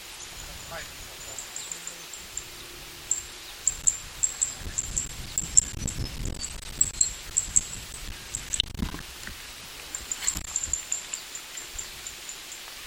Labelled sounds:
Zitting Cisticola (Cisticola juncidis)
- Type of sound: call
- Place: Pantar Island, near Bagang, Indonesia
- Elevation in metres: 80
- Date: 2014-10-09 17:30